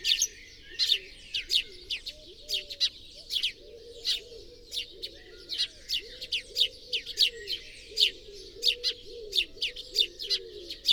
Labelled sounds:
Eurasian Tree Sparrow (Passer montanus)
- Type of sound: call